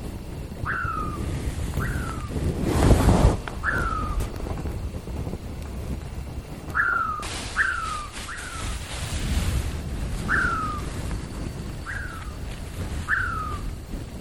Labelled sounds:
Ocellated Poorwill (Nyctiphrynus ocellatus)
- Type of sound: song